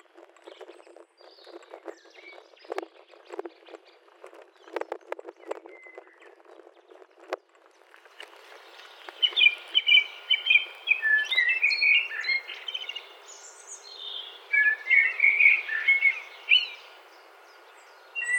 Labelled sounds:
Song Thrush (Turdus philomelos)
- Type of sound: song